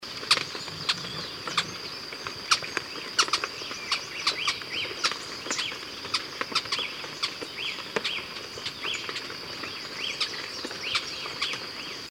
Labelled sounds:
Slaty Spinetail (Synallaxis brachyura)
- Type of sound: alarm
- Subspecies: griseonucha
- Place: El Oro: Reserva Buenaventura 9 km WNW Piñas, Ecuador
- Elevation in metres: 900
- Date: 1991-01-31 06:25